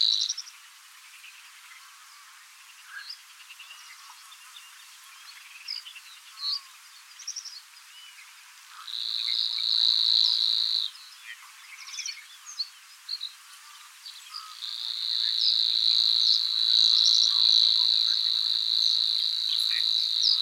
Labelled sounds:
Savi's Warbler (Locustella luscinioides)
- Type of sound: song